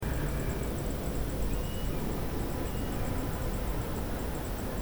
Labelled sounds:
Eurasian Stone-curlew (Burhinus oedicnemus)
- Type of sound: call
- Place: Atessa, Provincia di Chieti, Abruzzo, Italy
- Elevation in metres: 180
- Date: 2018-08-12 19:27